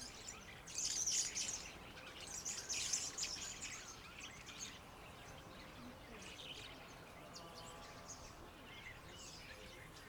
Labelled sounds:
Common Starling (Sturnus vulgaris)
- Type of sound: call